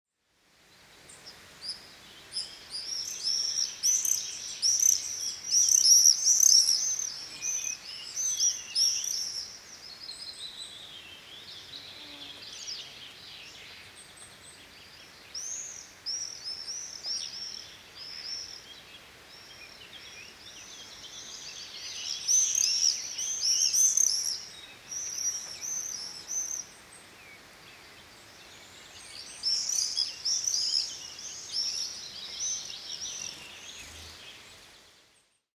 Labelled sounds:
Common Swift (Apus apus)
- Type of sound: call
- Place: Sala Municipality, Västmanland County, Sweden
- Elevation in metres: 60
- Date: 2022-06-05 07:30